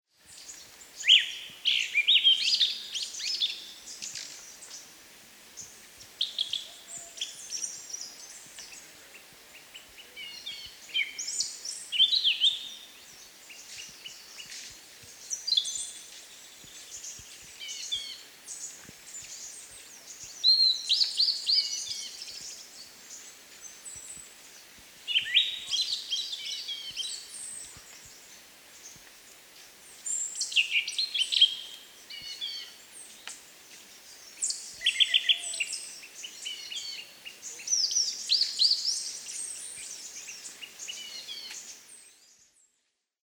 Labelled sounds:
Pale-eyed Thrush (Turdus leucops)
- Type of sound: song
- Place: Tandayapa Valley, Pichincha, Ecuador
- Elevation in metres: 1935
- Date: 2008-11-10 14:00